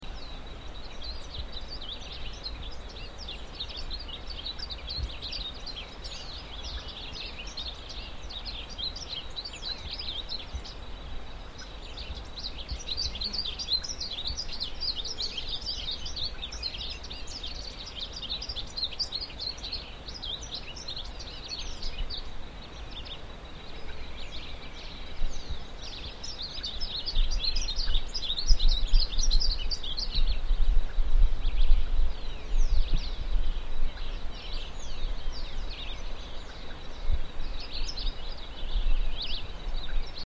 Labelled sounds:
Glaucous-blue Grosbeak (Cyanoloxia glaucocaerulea)
- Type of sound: song
- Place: Rio da Prata, Veranópolis, Rio Grande do Sul, Brazil
- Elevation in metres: 420
- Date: 2008-12-05